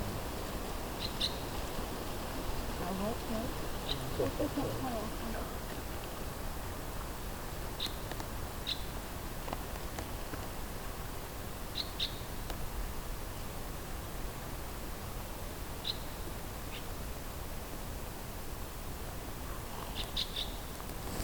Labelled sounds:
Chestnut-tailed Starling (Sturnia malabarica)
- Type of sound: call